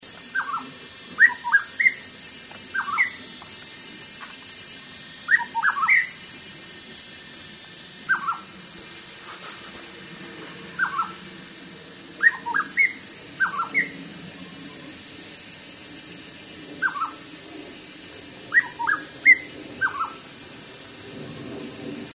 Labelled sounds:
Black-necklaced Scimitar Babbler (Erythrogenys erythrocnemis)
- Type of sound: duet, song
- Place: Touwu Township, Miaoli County, Taiwan
- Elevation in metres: 250
- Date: 2009-09-18